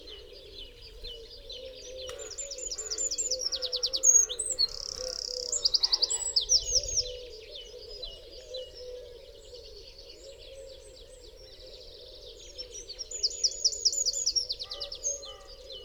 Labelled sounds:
Eurasian Wren (Troglodytes troglodytes)
- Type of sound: song
- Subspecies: troglodytes
- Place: Great Britain (near Helperthorpe), North Yorkshire, England, United Kingdom
- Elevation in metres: 80
- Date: 2019-03-23 06:01
- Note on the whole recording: Wren song ... not filtered ... lavalier mics clipped to bush ... background noise